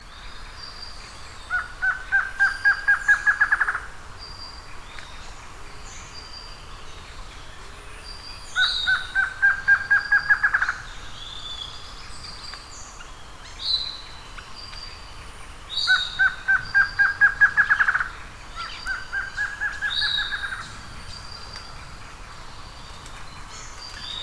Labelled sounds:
Sooretama Slaty Antshrike (Thamnophilus ambiguus)
- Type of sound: song
- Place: Crasto forest, Sergipe, Brazil
- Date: 2004-02-03 07:00
- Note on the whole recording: ID certainty 100%. (Archiv. tape 306 side A track 7 seq. A)